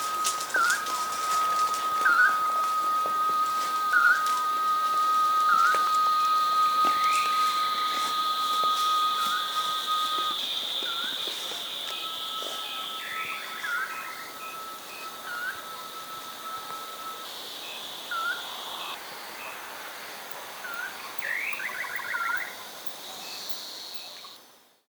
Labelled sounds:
Short-tailed Nighthawk (Lurocalis semitorquatus)
- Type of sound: call
- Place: Campo Mourão, Paraná, Brazil
- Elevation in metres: 650
- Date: 2015-11-11 21:30